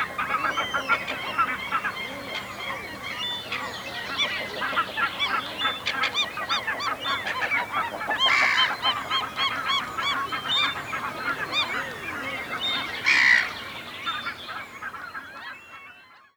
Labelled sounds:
Common Eider (Somateria mollissima)
- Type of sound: song